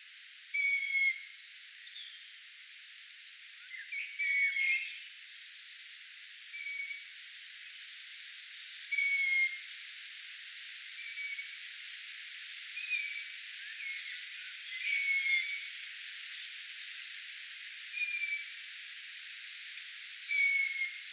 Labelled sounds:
Long-eared Owl (Asio otus)
- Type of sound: begging call